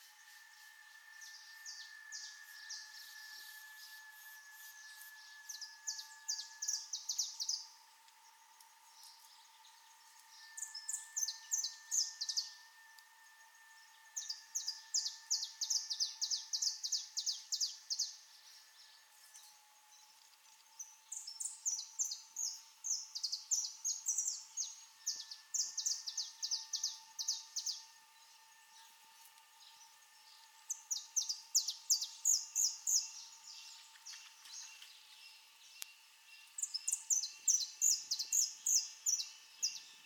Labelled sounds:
Saffron Finch (Sicalis flaveola)
- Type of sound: song
- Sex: male
- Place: Parque das Nacoes Indigenas, Campo Grande, Mato Grosso do Sul, Brazil
- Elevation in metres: 600
- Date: 2016-11-06 13:30
- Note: Immature male perched low in a tree. Recording high-pass filtered